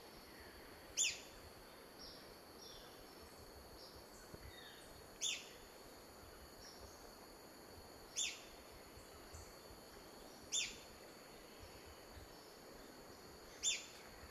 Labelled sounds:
Yellow-throated Spadebill (Platyrinchus flavigularis)
- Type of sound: call
- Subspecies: flavigularis
- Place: Wildsumaco, 5km NW Guagua Sumaco, Napo, Ecuador
- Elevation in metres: 1400
- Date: 2014-12-06 09:00